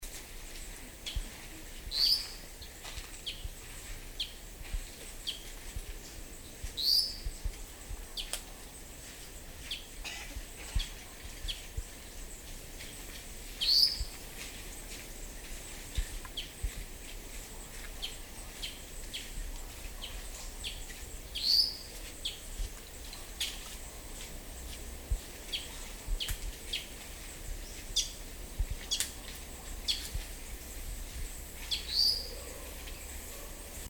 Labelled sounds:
Yellow-olive Flatbill (Tolmomyias sulphurescens)
- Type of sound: song
- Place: Praia do Felix, Ubatuba, Sao Paulo, Brazil
- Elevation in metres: 2
- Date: 2004-02-15 11:59